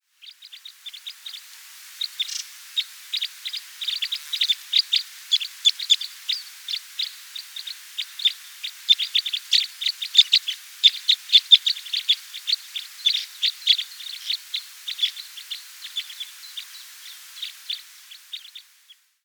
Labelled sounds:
Red Crossbill (Loxia curvirostra)
- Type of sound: flight call
- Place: Tromsdalen, Verdal, Nord-Trøndelag, Norway
- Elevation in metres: 260
- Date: 2015-07-06 07:00